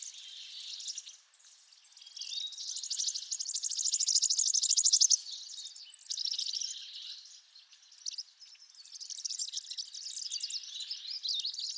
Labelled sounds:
Chipping Sparrow (Spizella passerina)
- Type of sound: subsong